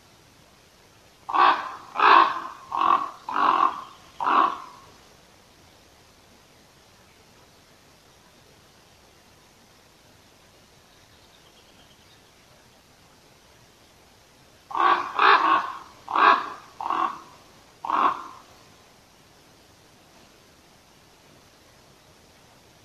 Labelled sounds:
Northern Raven (Corvus corax)
- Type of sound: call